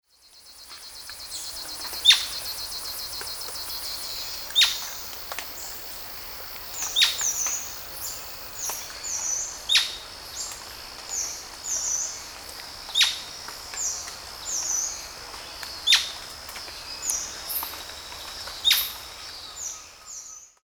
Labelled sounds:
Atlantic Royal Flycatcher (Onychorhynchus swainsoni)
- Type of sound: canto
- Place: Parque Natural Municipal do Trabiju, Brazil
- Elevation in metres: 800
- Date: 2019-11-06 15:25